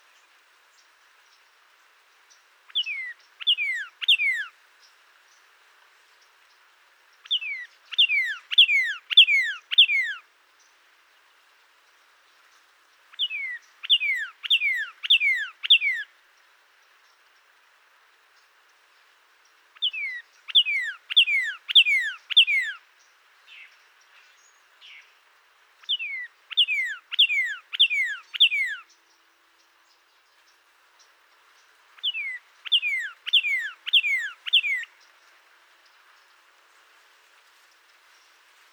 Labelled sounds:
Northern Cardinal (Cardinalis cardinalis)
- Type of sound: song